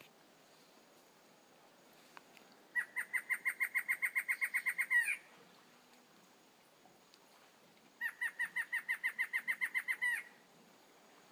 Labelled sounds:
Black-hooded Antshrike (Thamnophilus bridgesi)
- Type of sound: song